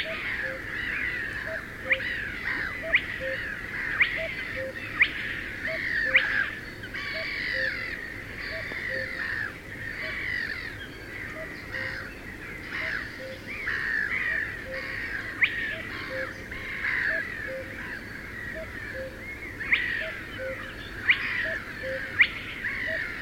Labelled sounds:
Spotted Crake (Porzana porzana)
- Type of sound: song